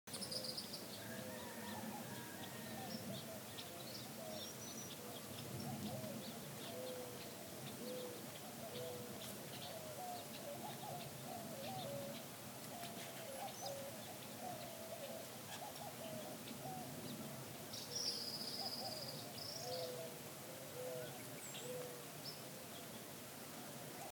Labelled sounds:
Tropical Kingbird (Tyrannus melancholicus)
- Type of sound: call
- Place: Quigley Wildlife Area, Yuma County, Arizona, United States
- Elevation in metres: 80
- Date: 2013-06-29 07:00
- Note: At the 2 second mark there is a rooster calling far off in the background. There was a pair of Tropical Kingbirds about 25m away and 20ft up in a cottonwood